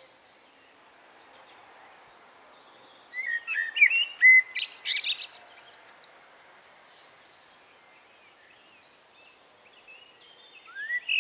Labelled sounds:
Common Blackbird (Turdus merula)
- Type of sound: song